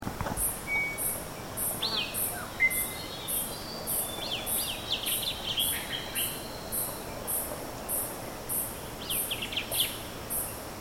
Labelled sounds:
White-winged Cuckooshrike (Edolisoma ostentum)
- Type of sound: call
- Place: Negros; Mt. Canlaon, Philippines
- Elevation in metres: 950
- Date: 2010-05-06
- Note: Previously published on AVoCet as AV10767. Certainty: 100%. ID determined by: not seen; similar to knowns. GPS: estimate from Google Earth. could include song